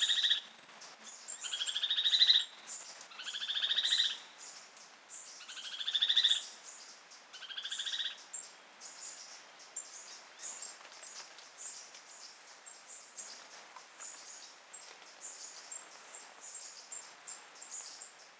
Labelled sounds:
Perija Tapaculo (Scytalopus perijanus)
- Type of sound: song